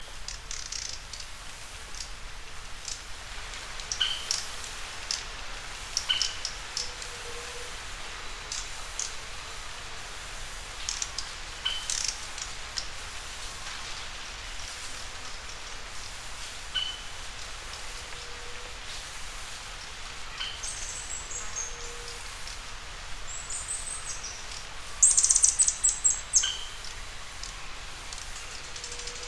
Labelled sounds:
Cinnamon Hummingbird (Amazilia rutila)
- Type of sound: call
- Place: Singayta, San Blas, Nayarit, Mexico
- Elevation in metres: 50
- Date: 2002-03-31 11:30
- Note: ID certainty 100%. (Archiv. tape 145 side A track 11 seq. A)